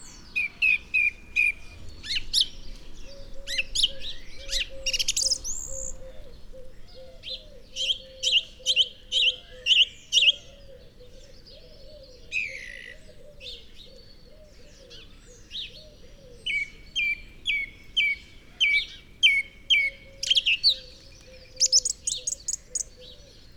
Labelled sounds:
Song Thrush (Turdus philomelos)
- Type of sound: song
- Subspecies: clarkei
- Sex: male
- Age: adult
- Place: Ryedale District (near Helperthorpe), North Yorkshire, England, United Kingdom
- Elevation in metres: 80
- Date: 2021-02-21 07:18